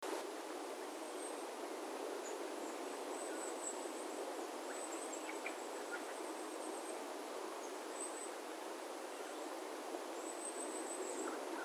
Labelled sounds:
Goldcrest (Regulus regulus)
- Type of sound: call
- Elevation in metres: 500
- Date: 2016-10-29 17:00
- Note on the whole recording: "contact call" -- in mixed forest - sound was trapped >> Fieldfare: subsong or autumn song